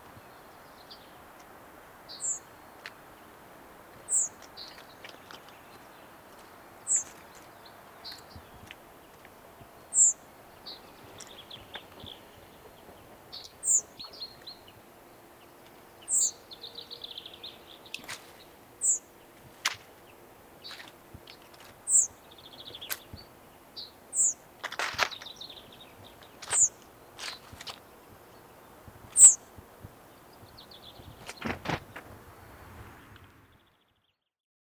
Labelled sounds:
Yellowhammer (Emberiza citrinella)
- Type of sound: call